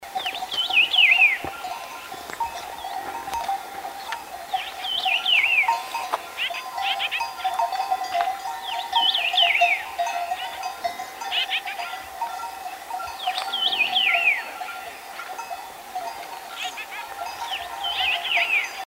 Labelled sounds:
Black-faced Laughingthrush (Trochalopteron affine)
- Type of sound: song
- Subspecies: bethelae
- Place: Bhutan Chele La, Haa, Bhutan
- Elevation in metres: 3800
- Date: 2012-11-04 08:00